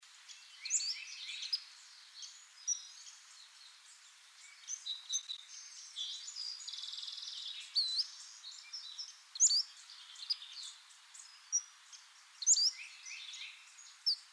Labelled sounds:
Pacific-slope Flycatcher (Empidonax difficilis)
- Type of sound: song
- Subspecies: difficilis
- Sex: male
- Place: Old Mission Dam, San Diego River, San Diego County, United States
- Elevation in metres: 90
- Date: 1995-04-13